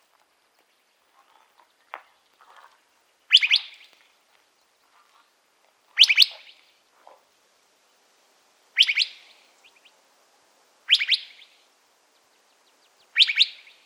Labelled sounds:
Curve-billed Thrasher (Toxostoma curvirostre)
- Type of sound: call